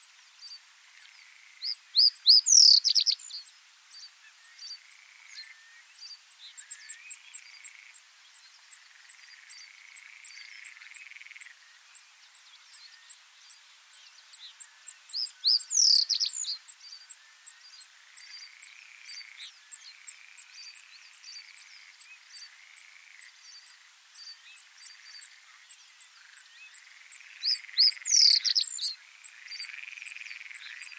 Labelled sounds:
Common Reed Bunting (Emberiza schoeniclus)
- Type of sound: song
- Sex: male
- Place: Auvers, Manche, Normandie, France
- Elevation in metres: 0
- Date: 2019-06-11 15:00